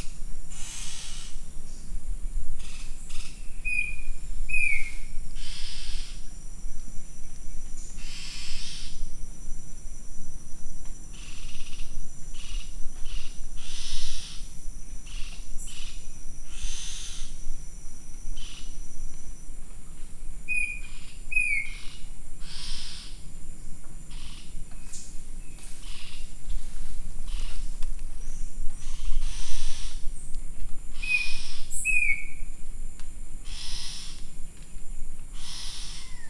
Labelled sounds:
Chestnut-backed Antbird (Poliocrania exsul)